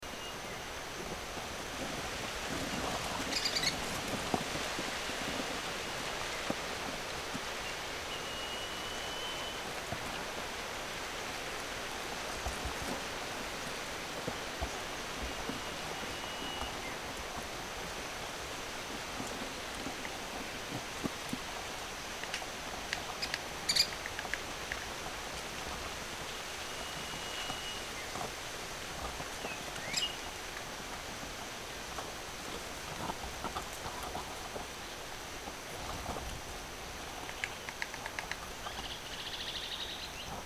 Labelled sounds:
Grey-capped Pygmy Woodpecker (Yungipicus canicapillus)
- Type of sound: male trills
- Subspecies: delacouri
- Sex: male
- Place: Andong Bor Community Forest, Oddar Meanchey Province, Cambodia
- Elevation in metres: 65
- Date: 2010-11-07 07:10
- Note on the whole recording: This is the first part of a longer recording